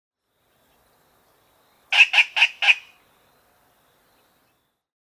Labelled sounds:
Least Bittern (Ixobrychus exilis)
- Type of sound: call
- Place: Otay Lakes, San Diego Co., California, United States
- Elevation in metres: 140
- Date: 2020-08-14 07:28
- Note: hidden in marsh